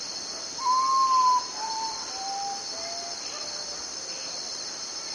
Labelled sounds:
Common Potoo (Nyctibius griseus)
- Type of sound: song
- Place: Coletivo Itajaí - Ponto 2981 (near Itajaí), Itajaí, Santa Catarina, Brazil
- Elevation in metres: 10
- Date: 2012-11-26 20:00